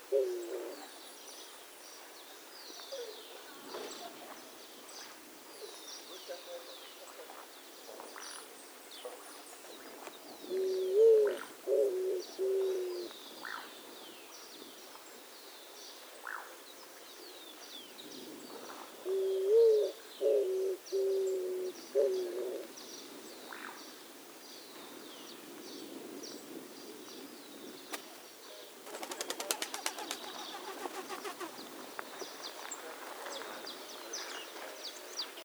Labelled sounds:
Eared Dove (Zenaida auriculata)